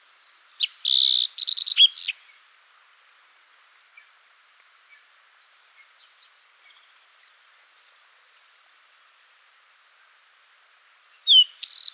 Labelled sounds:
Green-tailed Towhee (Pipilo chlorurus)
- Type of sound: song